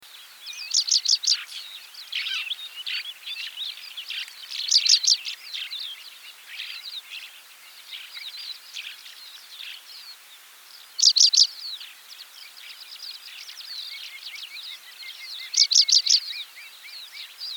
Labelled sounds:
African Pipit (Anthus cinnamomeus)
- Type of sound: song
- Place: Lark Plains, nr Engikiret, Monduli, Arusha Region, Tanzania
- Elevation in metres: 1400
- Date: 2017-11-06 06:36
- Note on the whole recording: song from bush then display flight